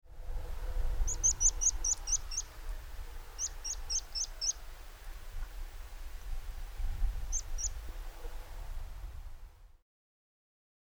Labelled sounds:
Meadow Pipit (Anthus pratensis)
- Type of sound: flight call
- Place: Gmina Dzierzgowo, Mława County, Masovian Voivodeship, Poland
- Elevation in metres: 140
- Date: 2018-10-18 10:00